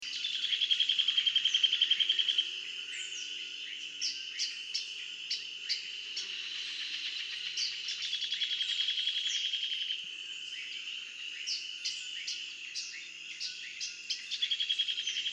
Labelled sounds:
Trilling Gnatwren (Ramphocaenus melanurus)
- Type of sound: song
- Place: Mozeskreek area, W Suriname, Suriname
- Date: 2014-03-11 07:45